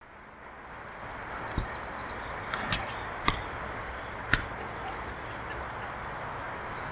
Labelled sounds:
Chimney Swift (Chaetura pelagica)
- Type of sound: flight call
- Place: Green Township (near Cincinnati), Hamilton County, Ohio, United States
- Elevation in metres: 280
- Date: 2021-09-25 07:55
- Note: Seven birds flying directly overhead, four in tight fighter jet formation. Approaching dusk